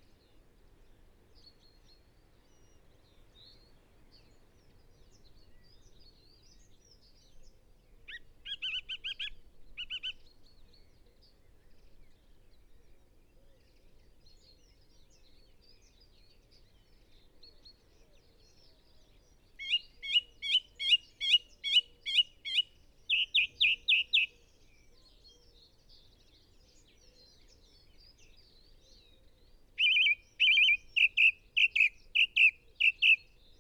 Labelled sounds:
Song Thrush (Turdus philomelos)
- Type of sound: song